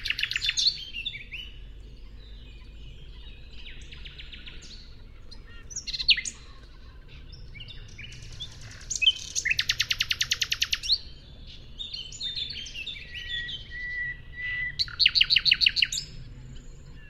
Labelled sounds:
Common Nightingale (Luscinia megarhynchos)
- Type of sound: song